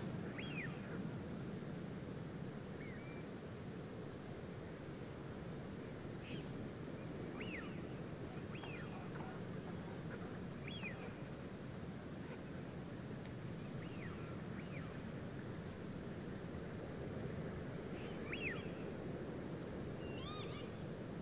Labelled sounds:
Redwing (Turdus iliacus)
- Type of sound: nocturnal flight call